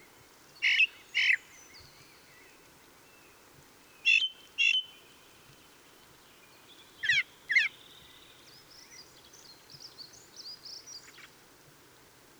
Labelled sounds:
Ring Ouzel (Turdus torquatus)
- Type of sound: song